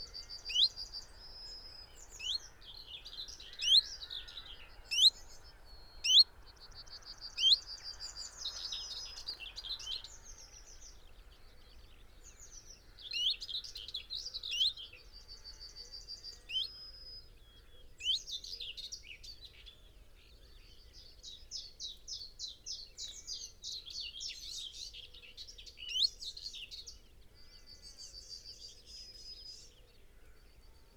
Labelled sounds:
Common Chiffchaff (Phylloscopus collybita)
- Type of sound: call